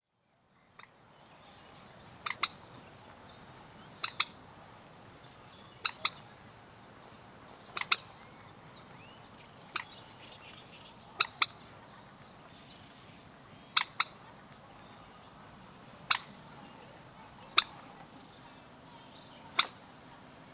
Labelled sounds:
Common Moorhen (Gallinula chloropus)
- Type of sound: call
- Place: Xihuanhai Line, Dali, Yunnan, China
- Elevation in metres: 2000
- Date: 2023-07-14 18:57